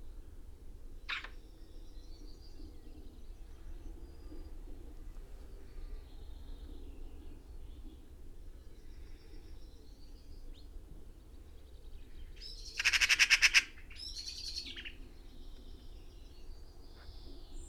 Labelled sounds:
Eurasian Magpie (Pica pica)